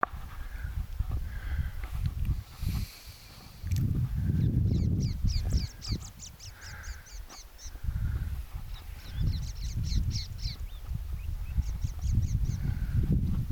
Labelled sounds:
Rufous-eared Warbler (Malcorus pectoralis)
- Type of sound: call
- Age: adult
- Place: Florisbad Quarternary Research Station, patch with karroid shrubs and thorn trees, Soutpan, Free State, South Africa
- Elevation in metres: 1300
- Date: 2022-05-10 08:00